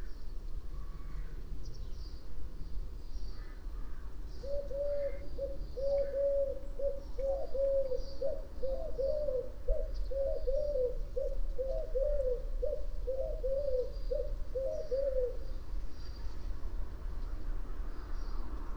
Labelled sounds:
Eurasian Collared Dove (Streptopelia decaocto)
- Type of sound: song
- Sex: male
- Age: adult
- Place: Rosslare Harbour, Wexford, County Wexford, Ireland
- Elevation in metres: 20
- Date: 2023-07-27 06:00